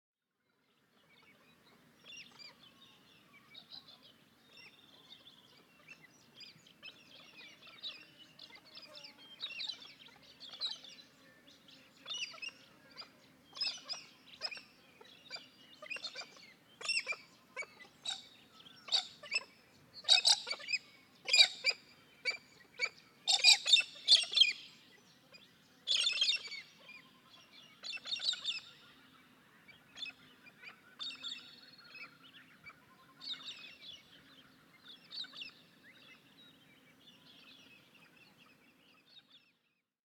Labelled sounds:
Galah (Eolophus roseicapilla)
- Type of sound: call
- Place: Yathong Nature Reserve, Eastern Boundary, New South Wales, Australia
- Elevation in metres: 190
- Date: 2021-10-06 09:00